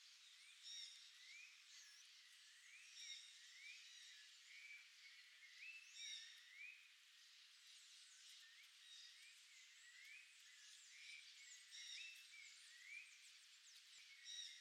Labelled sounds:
Golden-capped Parakeet (Aratinga auricapillus)
- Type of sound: call
- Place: Jardim Botanico, Rio de Janeiro, Brazil
- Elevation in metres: 20
- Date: 2016-11-04 14:20
- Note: A pair of calling birds from nearby palm trees. Recording filtered for clarity. Some interfering sounds were spliced out